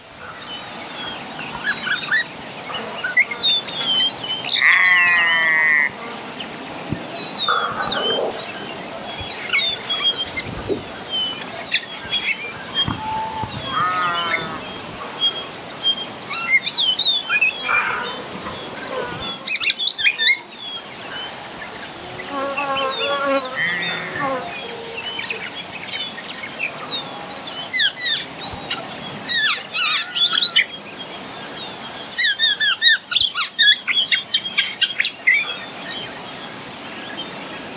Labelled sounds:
Icterine Warbler (Hippolais icterina)
- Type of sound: song
- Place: Klerksdorp, Southern DC, North West, South Africa
- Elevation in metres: 1400
- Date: 2019-01-06 06:30
- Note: Singing from deep in foliage of thorn tree